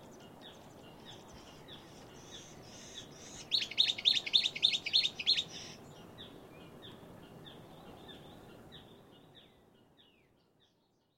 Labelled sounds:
Des Murs's Wiretail (Sylviorthorhynchus desmurii)
- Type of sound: song